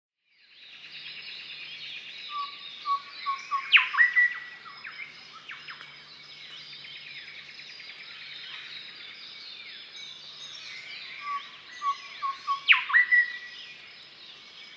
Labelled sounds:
Rufous Shrikethrush (Colluricincla rufogaster)
- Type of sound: song
- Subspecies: griseata
- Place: Butchers Creek, Tablelands Regional, Queensland, Australia
- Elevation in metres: 650
- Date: 2020-01-17 06:30